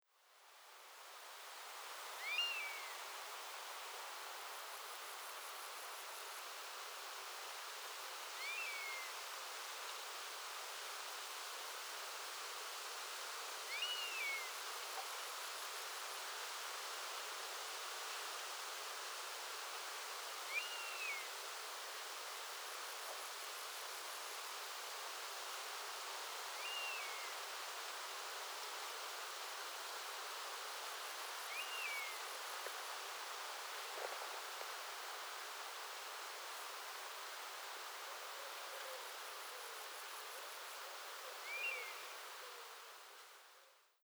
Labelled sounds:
European Honey Buzzard (Pernis apivorus)
- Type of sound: song
- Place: Naturpark Stromberg-Heuchelberg, Baden-Württemberg, Germany
- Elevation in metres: 420
- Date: 2015-08-04
- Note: Two Honey Buzzards in low flight over forest seen shortly after recording. Windy, noon. Not exact location due to conservation